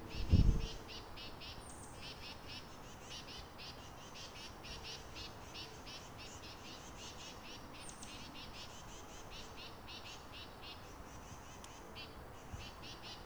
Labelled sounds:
Tufted Titmouse (Baeolophus bicolor)
- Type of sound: call